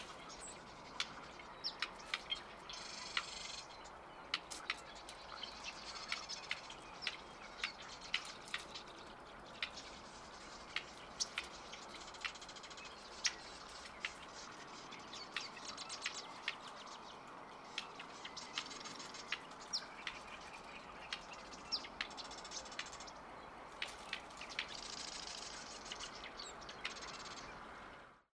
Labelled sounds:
Marsh Wren (Cistothorus palustris)